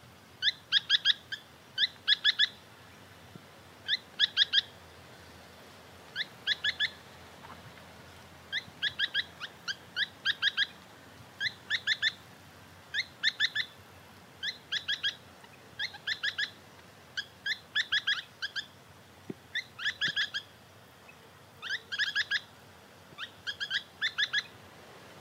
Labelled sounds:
Spix's Spinetail (Synallaxis spixi)